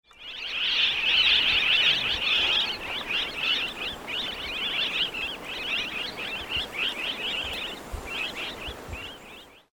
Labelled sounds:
Barred Parakeet (Bolborhynchus lineola)
- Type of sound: flight call
- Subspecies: tigrinus
- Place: Napo: 'Cabañas San Isidro', 1-2 km SW Cosanga, Ecuador
- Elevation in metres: 2100